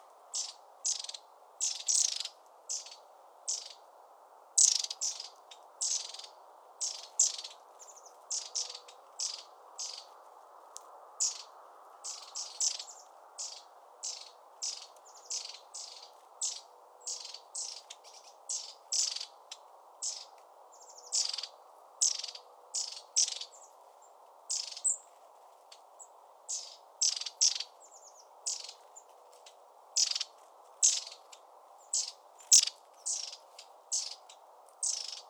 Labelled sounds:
Long-tailed Tit (Aegithalos caudatus)
- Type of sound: call
- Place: Villanäs, Umeå, Västerbottens län, Sweden
- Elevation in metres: 0
- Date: 2017-10-31 08:00
- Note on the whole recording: A group of around ten birds scrutinizing me